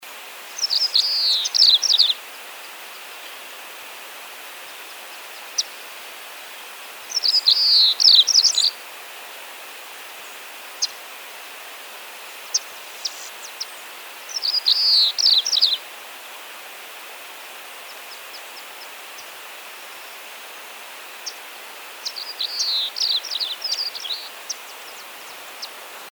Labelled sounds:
Paramo Pipit (Anthus bogotensis)
- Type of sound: song
- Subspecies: immaculatus
- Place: Runatullo, Junín, Peru
- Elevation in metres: 3840
- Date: 2008-05-03 10:24